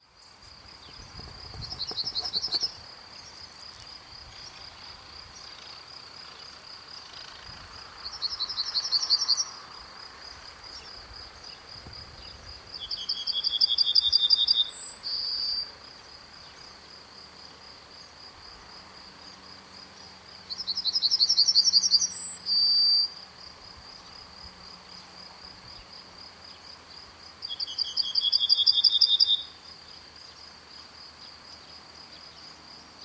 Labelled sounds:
Yellowhammer (Emberiza citrinella)
- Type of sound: song
- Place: Heidenheim (near Sontheim), Stuttgart, Baden-Wurttemberg, Germany
- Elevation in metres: 440
- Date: 2013-06-17 20:00